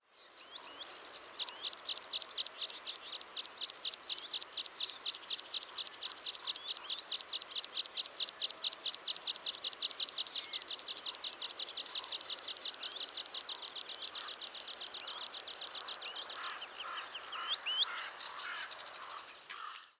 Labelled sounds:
Meadow Pipit (Anthus pratensis)
- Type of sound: song
- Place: Reola, Kambja Parish, Tartu maakond, Estonia
- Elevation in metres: 30
- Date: 2021-06-07 09:00